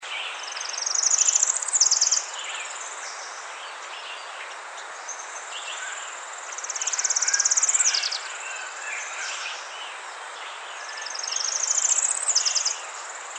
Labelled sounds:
Tropical Parula (Setophaga pitiayumi)
- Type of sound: song
- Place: Tariquia, Los Pinos, Tarija, Bolivia
- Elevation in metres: 1700
- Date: 2005-01-18 5:56